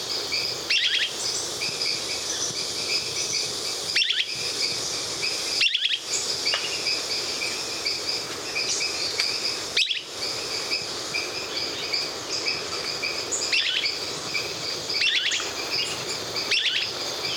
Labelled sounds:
Yellow-throated Flycatcher (Conopias parvus)
- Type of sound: call
- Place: Guatemala, French Guiana
- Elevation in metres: 10
- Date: 2023-02-18 13:10